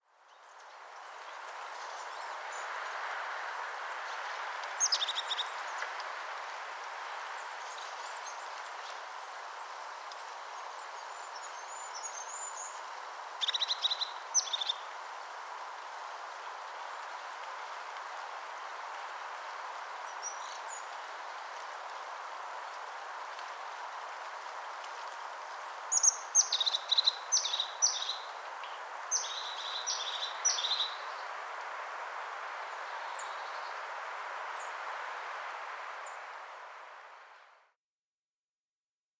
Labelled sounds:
European Crested Tit (Lophophanes cristatus)
- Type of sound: call, song
- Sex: male
- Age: adult
- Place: Angarnsjöängen, Vallentuna Municipality, Stockholms län, Sweden
- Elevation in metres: 10
- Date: 2021-03-05 12:00
- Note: Single bird in pine trees